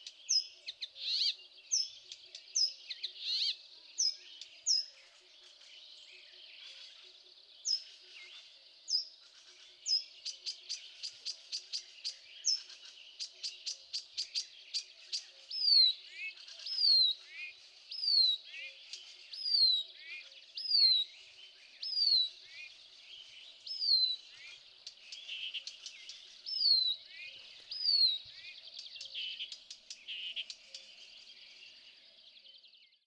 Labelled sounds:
Blyth's Reed Warbler (Acrocephalus dumetorum)
- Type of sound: song